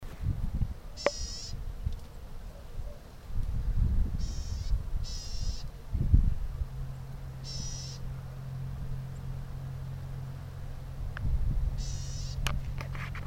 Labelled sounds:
White-lored Gnatcatcher (Polioptila albiloris)
- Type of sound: call
- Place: Laguna Villa Royal, Caserío La Paz, Honduras
- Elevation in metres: 1000
- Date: 2015-11-28 08:00